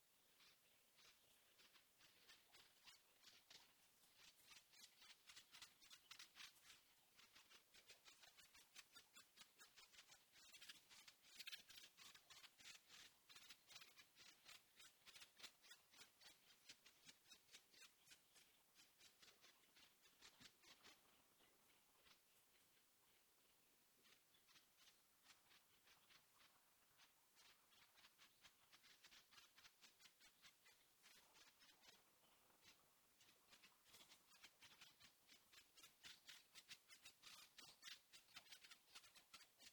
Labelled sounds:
Eurasian Reed Warbler (Acrocephalus scirpaceus)
- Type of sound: song